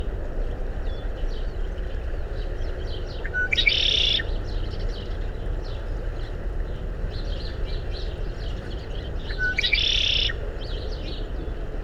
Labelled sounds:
Red-winged Blackbird (Agelaius phoeniceus)
- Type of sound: call, song
- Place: Edson Fichter Nature Area, Pocatello, Bannock County, Idaho, United States
- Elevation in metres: 1363
- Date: 2018-04-22 08:00